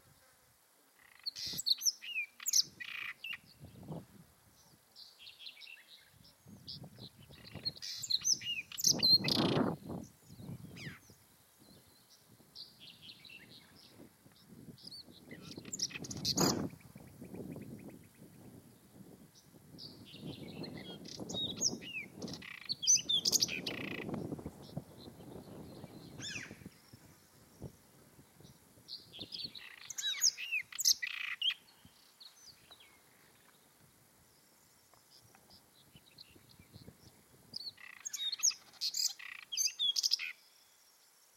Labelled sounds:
White-throated Robin (Irania gutturalis)
- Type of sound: song
- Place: Urts Mts, Armenia
- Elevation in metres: 1340
- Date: 2015-05-15 12:30